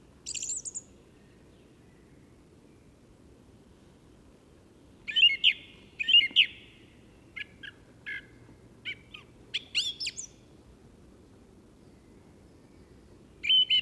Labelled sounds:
Song Thrush (Turdus philomelos)
- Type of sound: song